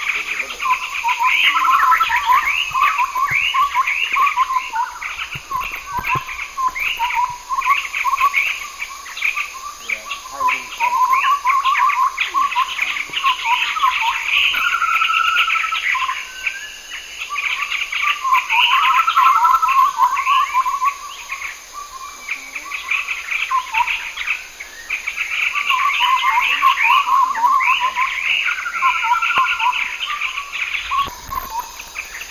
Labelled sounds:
Chestnut-rumped Babbler (Stachyris maculata)